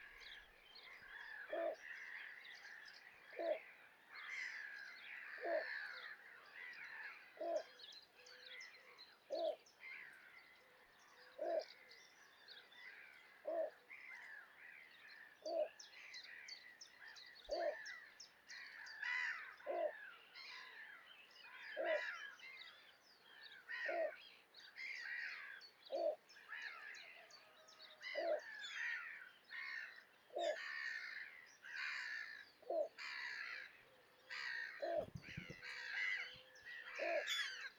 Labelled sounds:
Little Bittern (Ixobrychus minutus)
- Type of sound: song
- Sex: male
- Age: adult
- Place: Dobiegniew, Powiat strzelecko-drezdenecki, Lubuskie, Poland
- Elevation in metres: 50
- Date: 2021-07-09 06:30